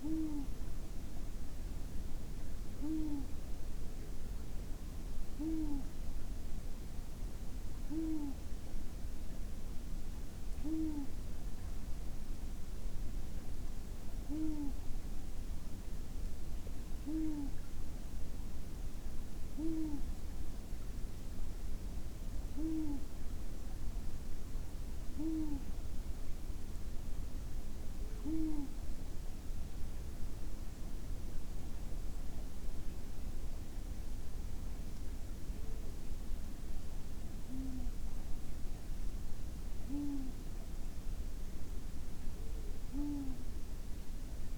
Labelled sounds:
Long-eared Owl (Asio otus)